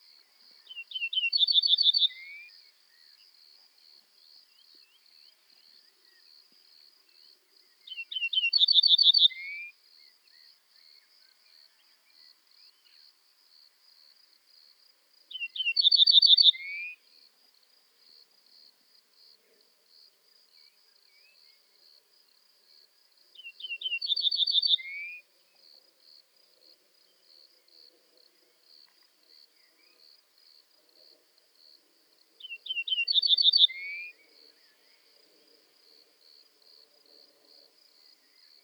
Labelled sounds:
Ortolan Bunting (Emberiza hortulana)
- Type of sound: song
- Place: Puimoisson, Alpes-de-Haute-Provence, Provence-Alpes-Côte d'Azur, France
- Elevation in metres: 650
- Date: 2018-06-17 06:30